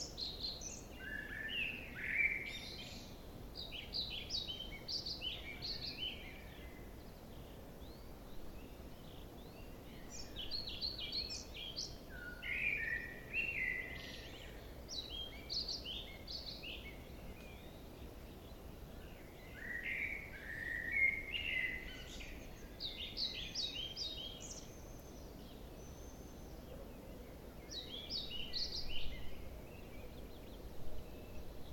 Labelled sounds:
European Pied Flycatcher (Ficedula hypoleuca)
- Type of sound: song